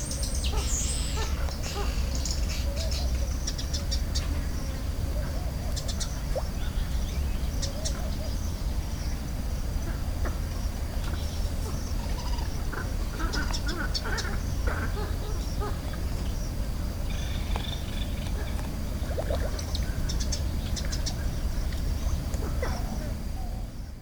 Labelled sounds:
Squacco Heron (Ardeola ralloides)
- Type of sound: flight call